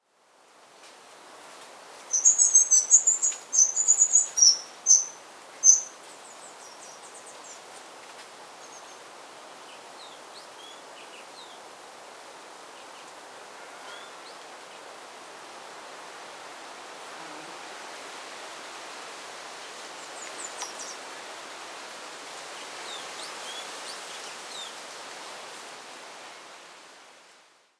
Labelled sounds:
Black Robin (Petroica traversi)
- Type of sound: call, song
- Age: adult
- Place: Rangatira South East Island, Chatham Islands, New Zealand
- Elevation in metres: 30
- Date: 2021-02-17 17:00
- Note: After nearly 5 cumulative weeks on Rangatira,100s of hours of passive recordings & a few attempts at playback, this is the first time I've ever heard a Black Robin singing - the song is the soft whistling at 00:10 & 00:23 although typically the bird waited for a very windy day to sing, & its very brief! The louder call at the beginning seems to be a call the adults make when they have caught something & are calling the young in to be fed